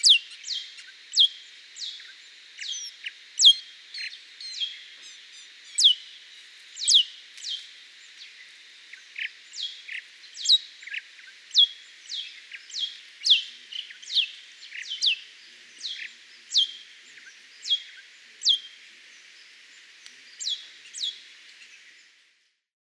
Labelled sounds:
White-faced Starling (Sturnornis albofrontatus)
- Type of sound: call